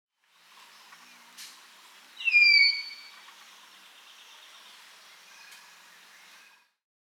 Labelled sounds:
Black-and-crimson Oriole (Oriolus cruentus)
- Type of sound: call
- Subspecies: malayanus
- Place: Fraser's Hill, Pahang, Malaysia
- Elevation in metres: 1200
- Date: 2019-09-12 08:30